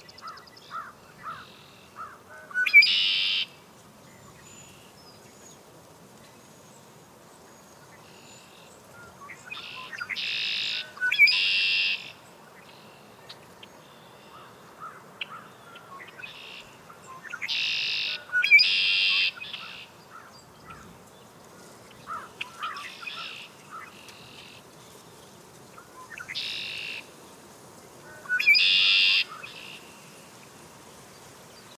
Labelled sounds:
Red-winged Blackbird (Agelaius phoeniceus)
- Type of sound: call